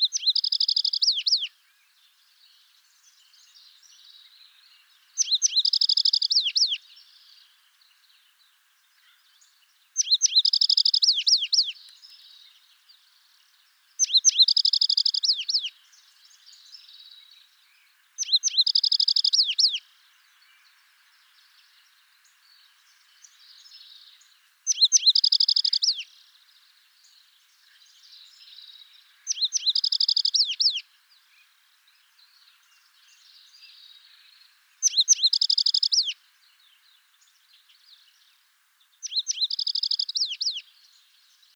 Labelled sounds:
Yellow-eyed Junco (Junco phaeonotus)
- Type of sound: song